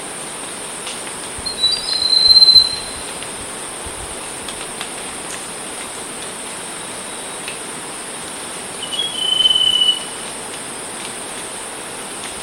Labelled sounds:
Mountain Tailorbird (Phyllergates cucullatus)